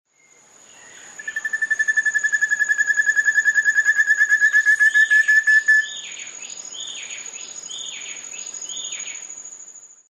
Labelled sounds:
Black-headed Antthrush (Formicarius nigricapillus)
- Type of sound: song
- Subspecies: destructus
- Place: Hacienda La Clementina, Los Ríos, Ecuador
- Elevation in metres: 20
- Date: 2011-06-05 10:00